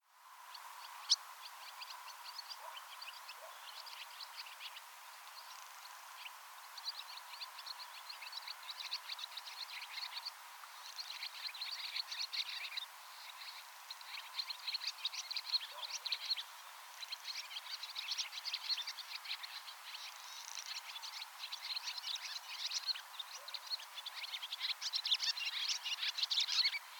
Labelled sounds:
Barn Swallow (Hirundo rustica)
- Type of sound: flight call
- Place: Hällögern; Västerbotten, Sweden
- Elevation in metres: 0
- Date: 2020-08-02 18:30